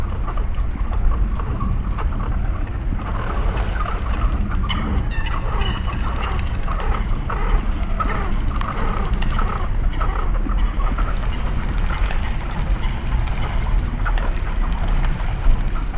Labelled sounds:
Tufted Duck (Aythya fuligula)
- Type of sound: call
- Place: Radolfzell am Bodensee, Freiburg, Baden-Württemberg, Germany
- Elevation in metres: 400
- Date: 2016-12-18 13:45